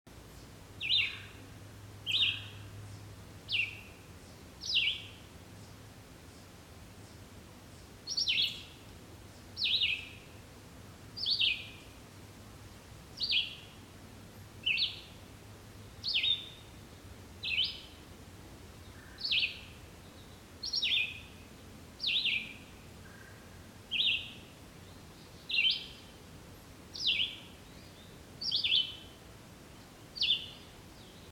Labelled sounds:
Red-eyed Vireo (Vireo olivaceus)
- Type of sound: song
- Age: adult
- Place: Green Lakes State Park, Onondaga County, New York, United States
- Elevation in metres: 200
- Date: 2020-05-21 14:30